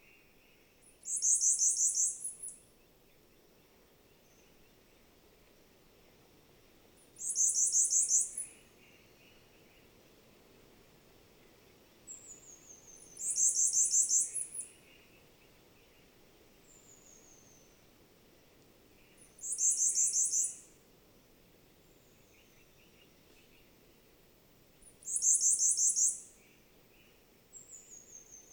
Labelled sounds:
Temminck's Seedeater (Sporophila falcirostris)
- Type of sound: song
- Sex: male
- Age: adult
- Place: Jequié, Bahia, Brazil
- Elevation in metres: 900
- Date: 2023-02-03 07:12